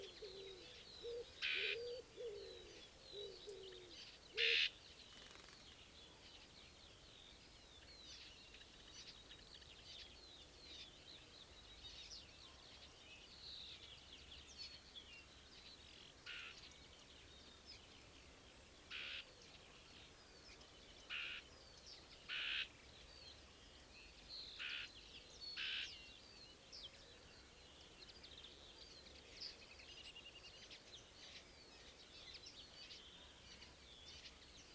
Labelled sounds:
Common Whitethroat (Curruca communis)
- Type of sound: call
- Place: Ryedale District (near Helperthorpe), North Yorkshire, England, United Kingdom
- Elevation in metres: 80
- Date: 2012-06-12 05:31